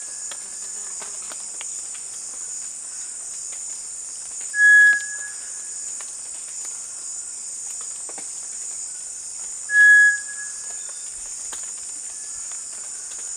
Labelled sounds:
Cinereous Tinamou (Crypturellus cinereus)
- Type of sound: song